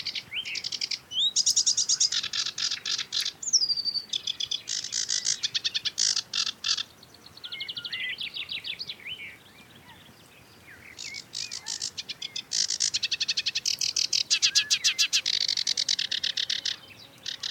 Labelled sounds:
Sedge Warbler (Acrocephalus schoenobaenus)
- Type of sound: song